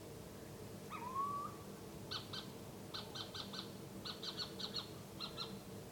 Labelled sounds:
Little Owl (Athene noctua)
- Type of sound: call
- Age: adult
- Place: Coudray, Mayenne, Pays de la Loire, France
- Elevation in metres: 70
- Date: 2021-06-24 00:00